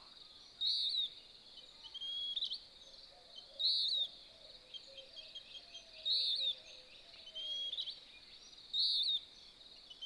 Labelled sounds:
Western Wood Pewee (Contopus sordidulus)
- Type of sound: dawn song